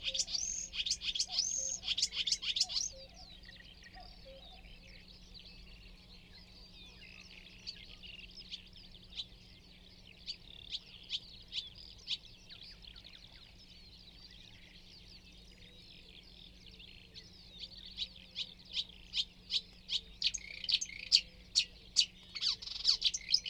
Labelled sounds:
Marsh Warbler (Acrocephalus palustris)
- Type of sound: song